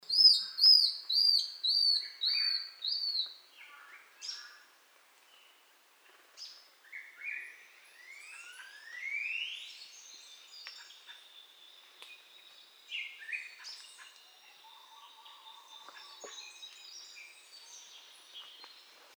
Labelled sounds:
Tawny-throated Leaftosser (Sclerurus mexicanus)
- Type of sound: song
- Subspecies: mexicanus
- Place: Campamento El Triunfo, Chiapas, Mexico
- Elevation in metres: 1900
- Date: 2015-03-24 07:23